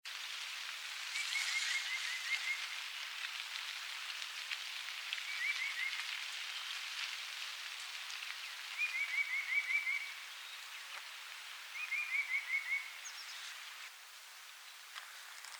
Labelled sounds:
White-breasted Nuthatch (Sitta carolinensis)
- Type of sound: song
- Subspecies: alexandrae
- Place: Observatorio area, Sierra San Pedro Martir, Baja California, Mexico
- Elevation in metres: 2500
- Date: 2001-06-15 10:30